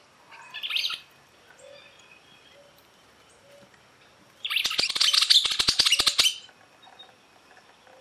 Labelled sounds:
Streaked Flycatcher (Myiodynastes maculatus)
- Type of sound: song
- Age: adult
- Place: Reserva do Setor Sítio de Recreio Caraíbas-Goiânia, Goiás, Brazil
- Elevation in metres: 750
- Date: 2020-10-05 7:55